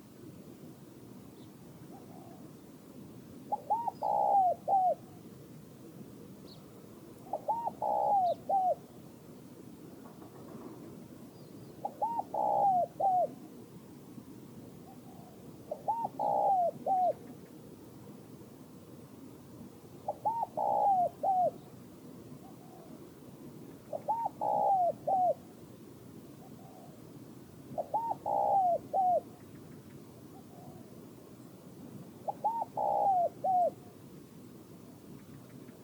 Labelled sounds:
Spotted Dove (Spilopelia chinensis)
- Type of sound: song